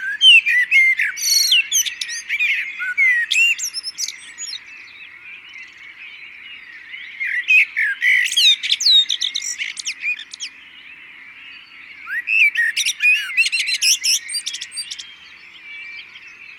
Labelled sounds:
Common Blackbird (Turdus merula)
- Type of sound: song